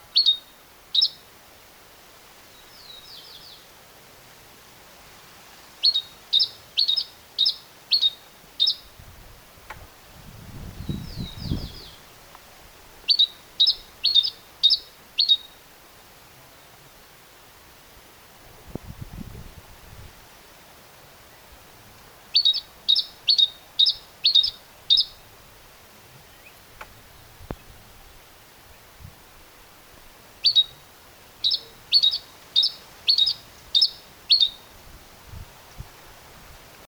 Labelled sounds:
Grey-hooded Sierra Finch (Phrygilus gayi)
- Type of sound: song